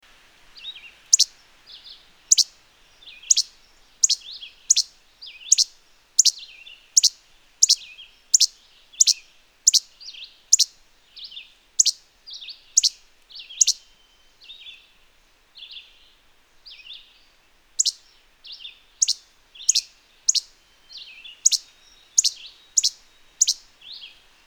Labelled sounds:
Least Flycatcher (Empidonax minimus)
- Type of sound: song
- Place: Moose Brook, Coos Co., New Hampshire, United States
- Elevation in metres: 630
- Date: 2011-05-26 06:20